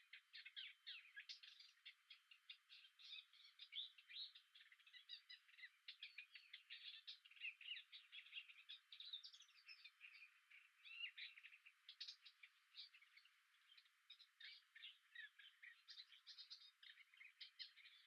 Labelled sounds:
Thick-billed Warbler (Arundinax aedon)
- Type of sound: subsong